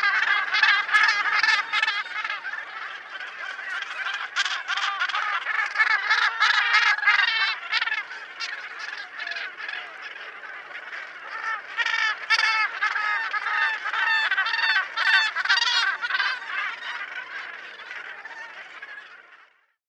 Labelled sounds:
Cape Gannet (Morus capensis)
- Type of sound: call